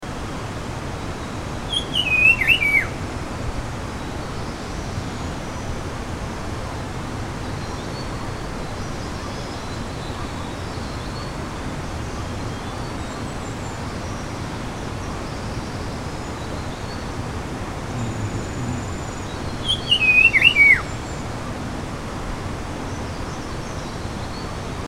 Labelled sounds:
Sikkim Wedge-billed Babbler (Stachyris humei)
- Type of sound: song
- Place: Eaglenest Wildlife Sanctuary, Arunachal Pradesh, India
- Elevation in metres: 1300
- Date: 2012-04-24 07:50
- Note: response to playback. These song phrases given after the calls in XC100930. Possibly the same pair of birds recorded in 2011 - XC80051-2 and XC79951-4